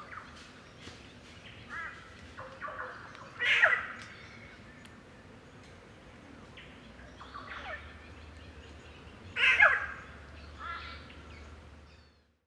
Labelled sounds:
Green Oriole (Oriolus flavocinctus)
- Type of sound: call